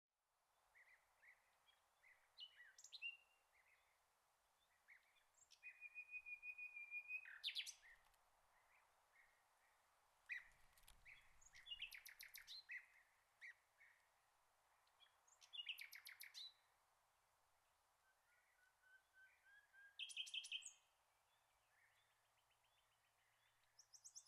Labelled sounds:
Common Nightingale (Luscinia megarhynchos)
- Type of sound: song
- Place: Arrondissement de Narbonne (near Leucate), Aude, Occitanie, France
- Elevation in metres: 20
- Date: 2023-05-04 08:15